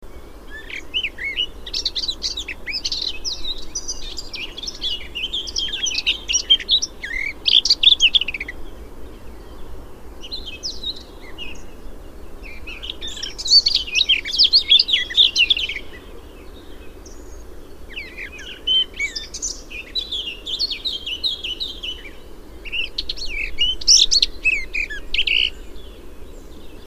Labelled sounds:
Garden Warbler (Sylvia borin)
- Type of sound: song
- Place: F65 - ARTALENS-SOUIN, Hautacam, France
- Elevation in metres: 1170
- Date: 2010-05-22
- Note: At the same time, the two species are singing. A good training!